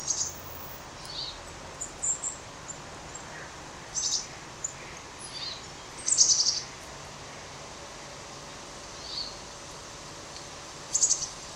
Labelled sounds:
Brambling (Fringilla montifringilla)
- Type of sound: call
- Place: Anne Frankplantsoen, Eindhoven, Noord-Brabant, Netherlands
- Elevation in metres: 20
- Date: 2023-11-08 15:34